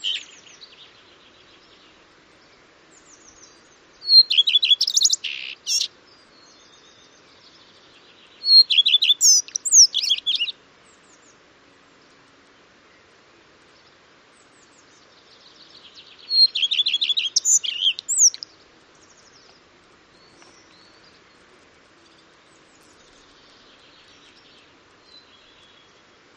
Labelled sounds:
Common Redstart (Phoenicurus phoenicurus)
- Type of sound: song